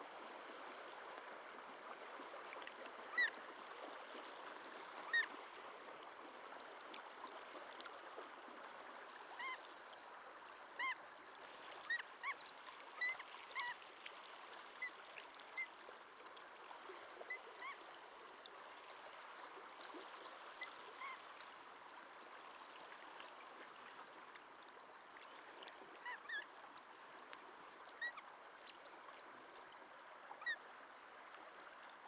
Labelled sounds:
Bar-tailed Godwit (Limosa lapponica)
- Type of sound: call